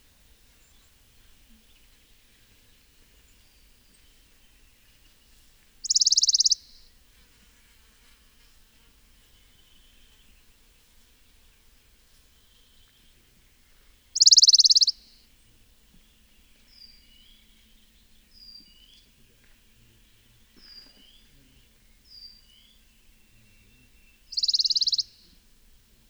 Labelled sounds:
Western Bonelli's Warbler (Phylloscopus bonelli)
- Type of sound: song